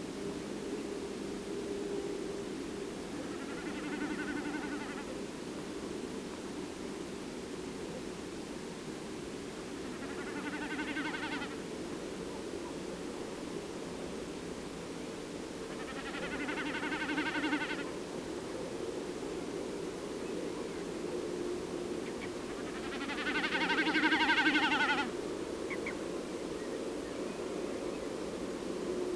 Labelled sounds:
Common Snipe (Gallinago gallinago)